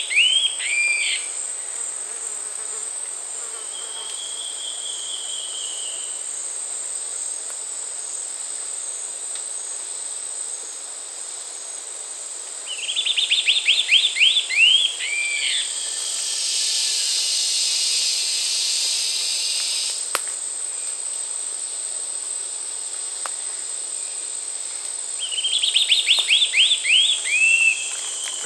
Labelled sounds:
Lunulated Antbird (Oneillornis lunulatus)
- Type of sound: song